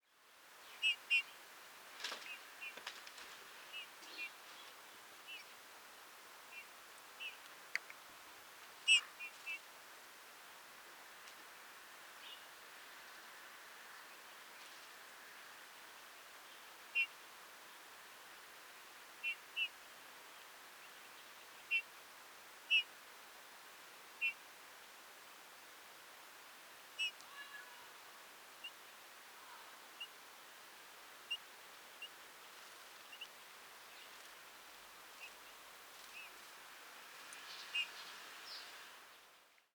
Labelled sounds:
Eurasian Bullfinch (Pyrrhula pyrrhula)
- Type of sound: call, flight call
- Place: Tartu, Tartu City, Tartu maakond, Estonia
- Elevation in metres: 70
- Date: 2022-11-24 10:00